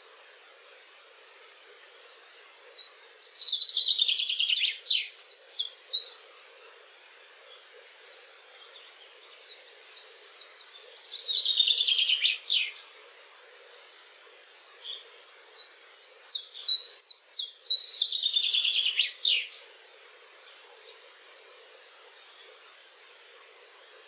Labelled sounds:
Common Chaffinch (Fringilla coelebs)